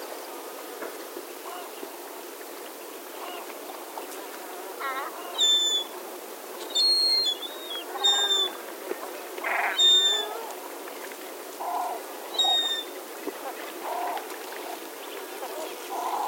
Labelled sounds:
Yellow-legged Gull (Larus michahellis)
- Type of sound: begging call